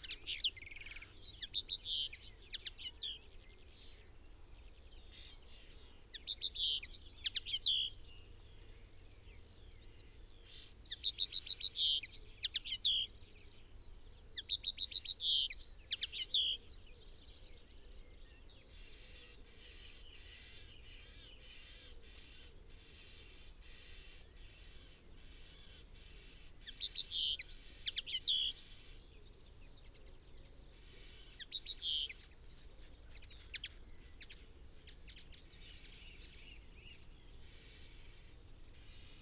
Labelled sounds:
Common Linnet (Linaria cannabina)
- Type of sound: song